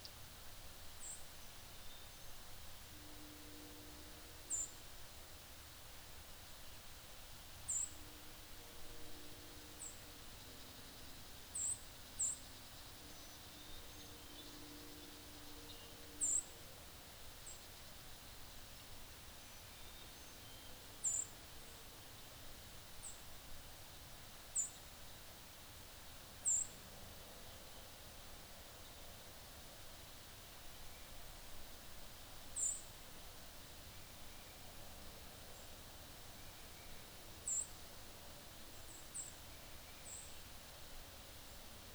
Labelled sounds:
White-throated Sparrow (Zonotrichia albicollis)
- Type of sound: flight call